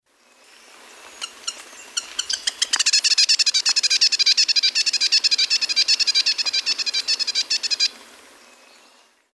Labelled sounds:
Grass-green Tanager (Chlorornis riefferii)
- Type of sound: flight song
- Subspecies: riefferii
- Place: Loja: Cajanuma, Ecuador
- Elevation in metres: 2750